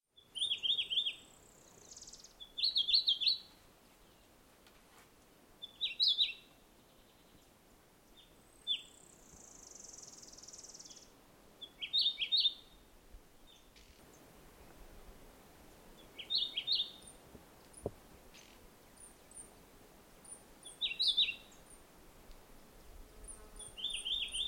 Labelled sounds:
Whistler's Warbler (Phylloscopus whistleri)
- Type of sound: call, song
- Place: Mount Victoria, Myanmar
- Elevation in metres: 2950
- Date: 2016-04-01 12:30